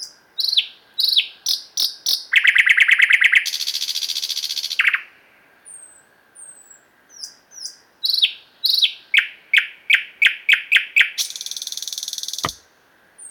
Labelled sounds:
Thrush Nightingale (Luscinia luscinia)
- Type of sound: song